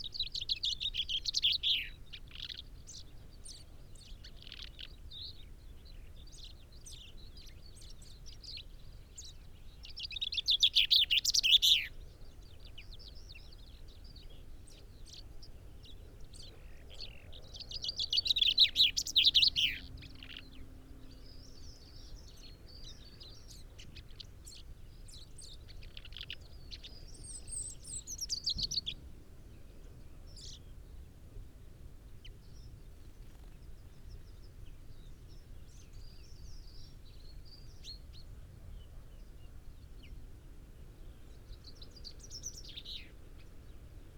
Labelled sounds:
Common Chaffinch (Fringilla coelebs)